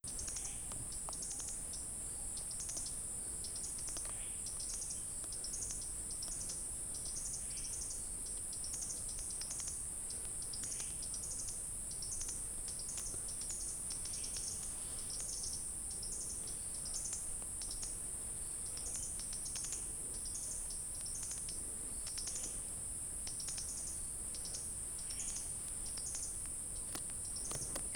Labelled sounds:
Fire-breasted Flowerpecker (Dicaeum ignipectus)
- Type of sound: call
- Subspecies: cambodianum
- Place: (Phnom Aoral) ឃុំ ត្រពាំងជោ, ស្រុកឱរ៉ាល់, ខេត្តកំពង់ស្ពឺ, Cambodia
- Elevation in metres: 1500
- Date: 2024-01-31 06:30